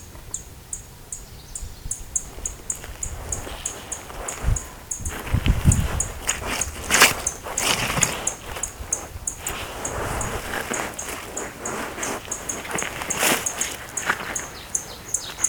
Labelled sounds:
Yellow-throated Bunting (Emberiza elegans)
- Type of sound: alarm call